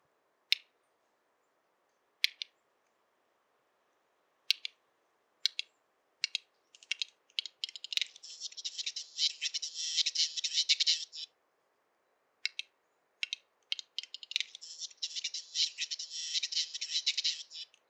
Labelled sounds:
Western Capercaillie (Tetrao urogallus)
- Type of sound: song
- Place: Bellefontaine, Jura, Bourgogne-Franche-Comté, France
- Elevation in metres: 1300
- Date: 2021-04-19 06:30